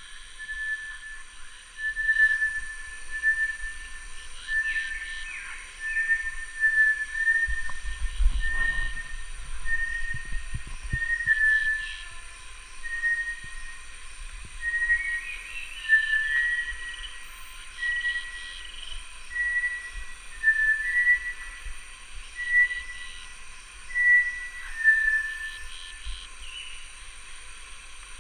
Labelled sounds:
Cinereous Tinamou (Crypturellus cinereus)